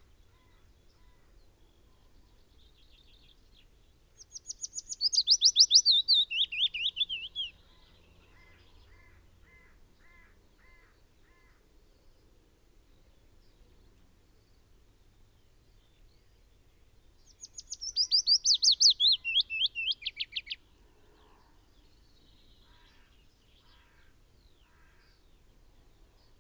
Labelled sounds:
Willow Warbler (Phylloscopus trochilus)
- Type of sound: song